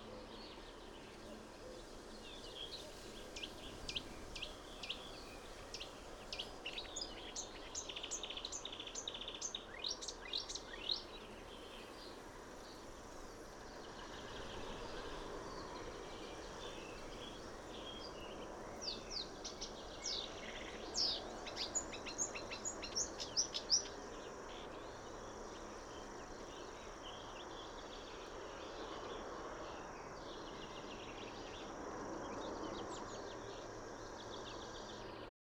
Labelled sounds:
Marsh Warbler (Acrocephalus palustris)
- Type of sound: song